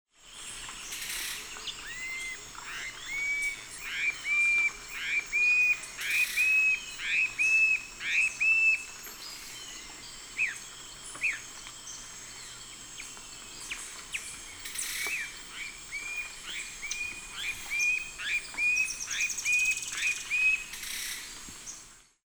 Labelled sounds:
Purplish Jacamar (Galbula chalcothorax)
- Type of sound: song
- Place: Yasuní Research Station, Parque Nacional Yasuní, Orellana, Ecuador
- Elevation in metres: 280
- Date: 2011-01-09 11:30